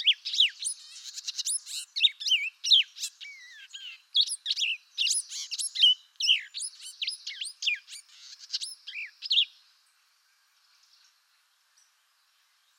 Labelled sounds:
Plumbeous Vireo (Vireo plumbeus)
- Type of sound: song